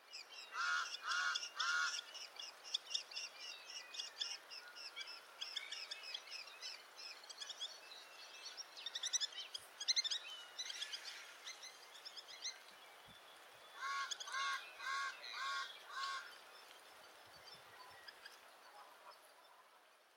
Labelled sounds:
Pied Crow (Corvus albus)
- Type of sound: call
- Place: Technopôle, Dakar, Senegal
- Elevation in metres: 0
- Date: 2016-04-24 08:15
- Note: Single bird calling, with Red-necked Falcons begging in background